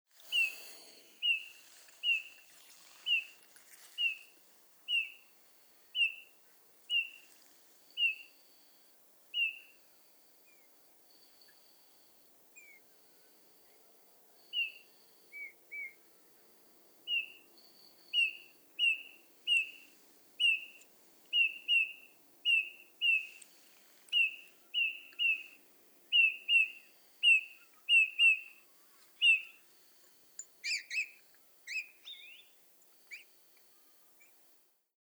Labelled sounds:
Eurasian Bullfinch (Pyrrhula pyrrhula)
- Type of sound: song
- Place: Stange, Hedmark, Norway
- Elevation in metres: 150
- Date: 2018-01-29 14:00